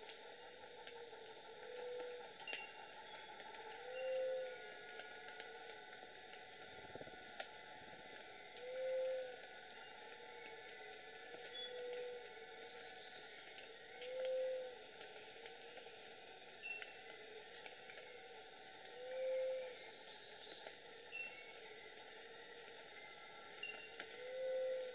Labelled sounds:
Grey-fronted Dove (Leptotila rufaxilla)
- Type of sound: song